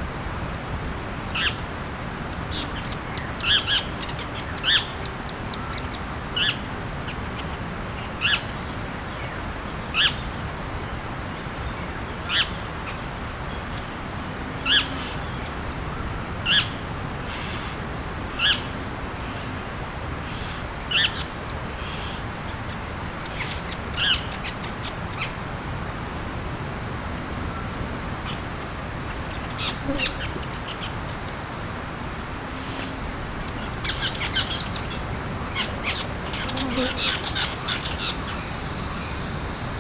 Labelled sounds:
Metallic Starling (Aplonis metallica)
- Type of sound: call